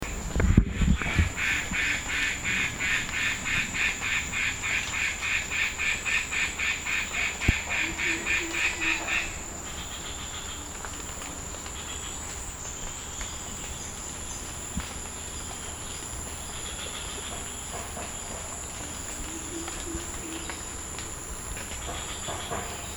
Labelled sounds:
Black-and-red Broadbill (Cymbirhynchus macrorhynchos)
- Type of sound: call
- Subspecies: macrorhynchos
- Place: Kinabatangan District (near Kinabatangan), Bahagian Sandakan, Sabah, Malaysia
- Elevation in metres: 20
- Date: 2022-05-25 07:00